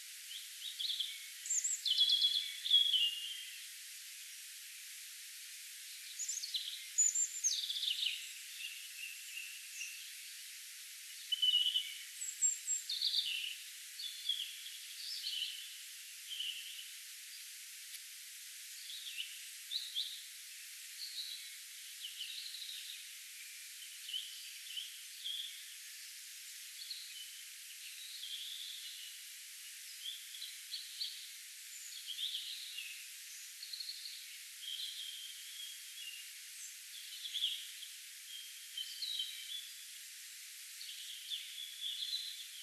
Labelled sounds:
European Robin (Erithacus rubecula)
- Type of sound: song